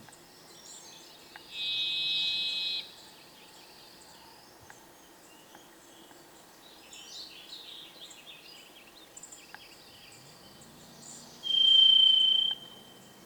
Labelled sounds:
Varied Thrush (Ixoreus naevius)
- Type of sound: song